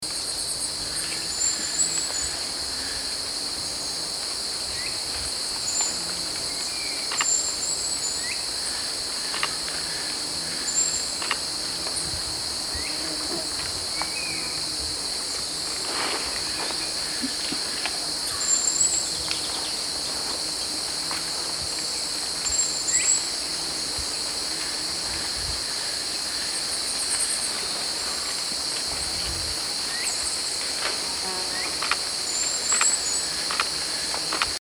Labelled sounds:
White-bellied Dacnis (Dacnis albiventris)
- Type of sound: song
- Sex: male
- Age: adult
- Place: Tabatinga, State of Amazonas, Brazil
- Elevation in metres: 100
- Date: 2020-09-25 07:30